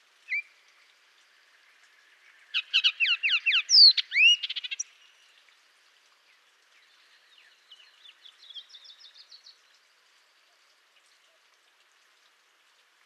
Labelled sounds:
Bullock's Oriole (Icterus bullockii)
- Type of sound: song